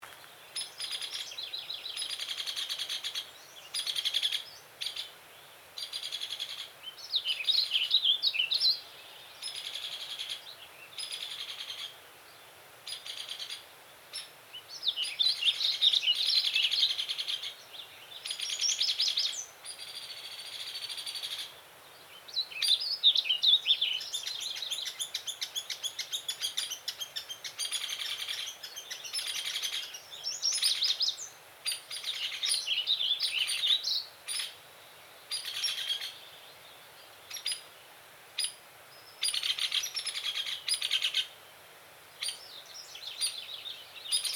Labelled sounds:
Hairy Woodpecker (Leuconotopicus villosus)
- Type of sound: alarm call, call
- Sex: female, male
- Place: Chicken Creek, Pine Forest Range, Humboldt County, Nevada, United States
- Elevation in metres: 2100
- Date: 2019-06-21 06:30
- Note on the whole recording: About 25m away in stand of large Aspens surrounded by montane shrubland. Both adult birds carrying food and apparently near nest